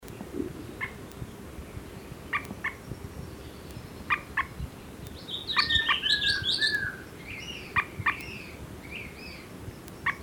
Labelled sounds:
Blackish Tapaculo (Scytalopus latrans)
- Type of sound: song
- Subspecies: subcinereus
- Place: Loja: 2 km E Cariamanga, Ecuador
- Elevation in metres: 2300
- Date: 1991-04-08 10:10